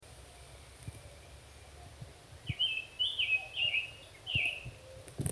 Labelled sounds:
Summer Tanager (Piranga rubra)
- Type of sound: song
- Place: Cibola, La Paz County, Arizona, United States
- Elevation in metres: 70
- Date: 2020-05-18 07:00
- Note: Bird unseen, perched high in mature cottonwoods in a conservation area. Recording unmodified